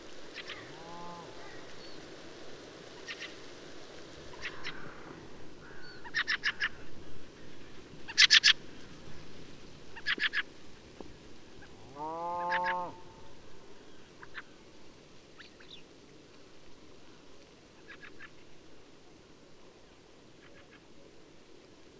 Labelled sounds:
Fieldfare (Turdus pilaris)
- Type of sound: flight call
- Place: Akku, Kazakhstan
- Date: 2011-05-13